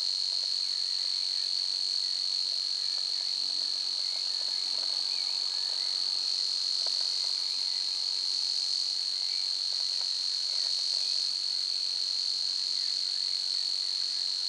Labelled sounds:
Savi's Warbler (Locustella luscinioides)